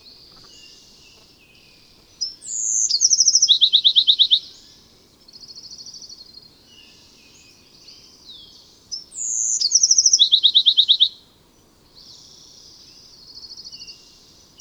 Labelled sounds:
Bewick's Wren (Thryomanes bewickii)
- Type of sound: song